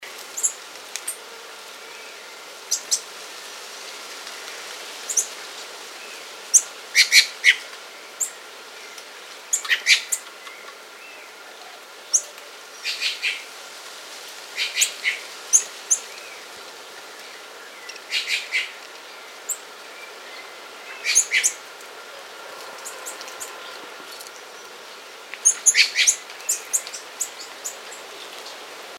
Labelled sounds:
Red-necked Tanager (Tangara cyanocephala)
- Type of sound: call
- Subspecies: cearensis
- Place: Serra de Baturité, Ceará, Brazil
- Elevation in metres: 1050
- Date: 2006-01-07 10:30
- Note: Calls from pair foraging at mid-levels